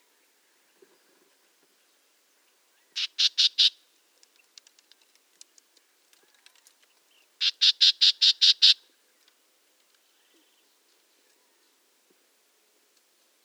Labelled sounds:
Black-tailed Gnatcatcher (Polioptila melanura)